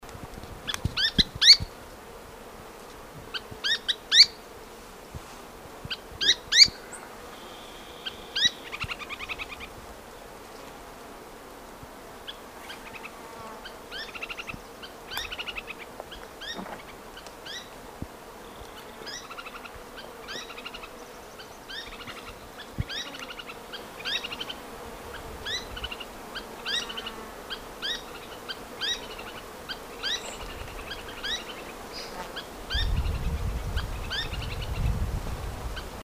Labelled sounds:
Apurimac Spinetail (Synallaxis courseni)
- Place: Huanipaca, Peru
- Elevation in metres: 3177
- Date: 2008-07-27 00:00